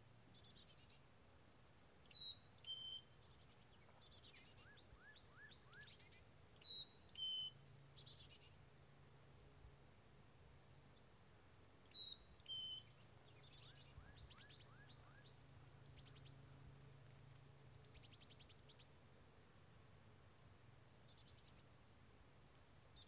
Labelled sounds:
Carolina Chickadee (Poecile carolinensis)